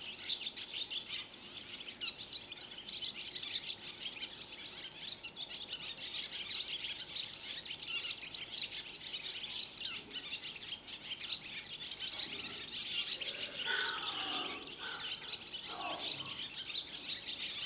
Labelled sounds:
Barn Swallow (Hirundo rustica)